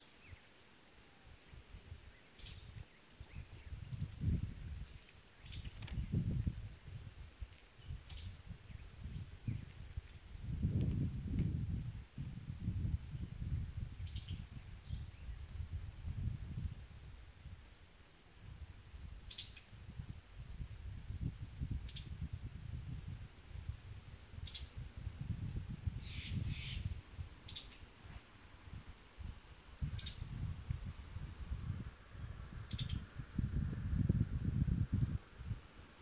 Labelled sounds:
Summer Tanager (Piranga rubra)
- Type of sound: call
- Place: Western & Meder (near Santa Cruz), Santa Cruz County, California, United States
- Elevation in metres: 90
- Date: 2015-04-05 18:00
- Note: Conditions: clear, Beaufort 3, 58 F. Continuing wintering immature male